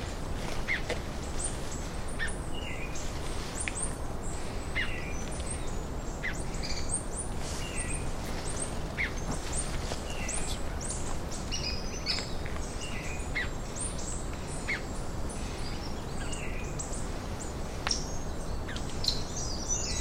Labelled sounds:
Northern Mountain Cacique (Cacicus leucoramphus)
- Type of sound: call